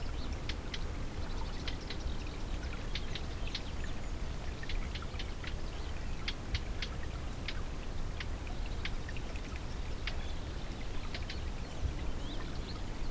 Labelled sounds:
Eastern Subalpine Warbler (Curruca cantillans)
- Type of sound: call
- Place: Cachopo, Tavira, Faro, Portugal
- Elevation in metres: 420
- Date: 2020-04-24 09:00